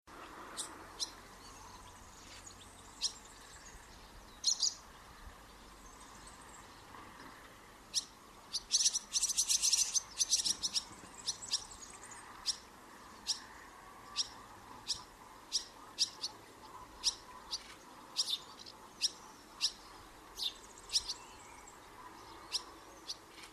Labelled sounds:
Barn Swallow (Hirundo rustica)
- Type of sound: begging call, call
- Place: Sendim, Montalegre, Vila Real, Portugal
- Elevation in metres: 1100
- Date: 2018-07-08 15:06